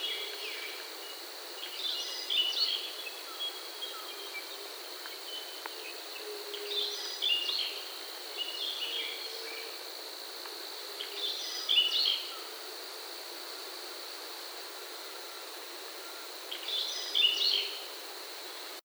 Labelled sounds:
Black-headed Nightingale-Thrush (Catharus mexicanus)
- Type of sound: song